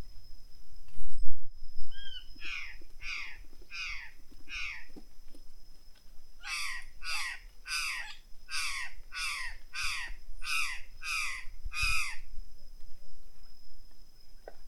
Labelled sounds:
Curl-crested Jay (Cyanocorax cristatellus)